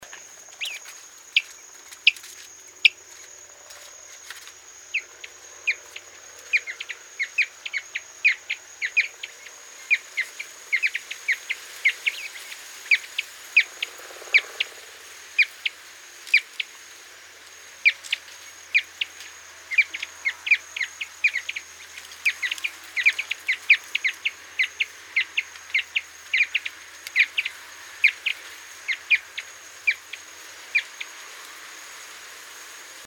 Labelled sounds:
Marsh Antwren (Formicivora acutirostris)
- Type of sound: call, duet, song
- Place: 10km east of Moji das Cruzes, SP, Brazil
- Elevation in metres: 750
- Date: 2005-08-28 15:22
- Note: flat, shallow valley bottom with dense bulrushes (cattails) - same birds as recorded in XC78733 and XC344764